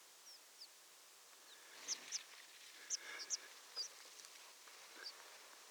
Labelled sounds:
Horned Lark (Eremophila alpestris)
- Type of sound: call, flight call
- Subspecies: brandti
- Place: Chandmani, Khovd, Mongolia
- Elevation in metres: 3000
- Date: 2022-08-27 10:00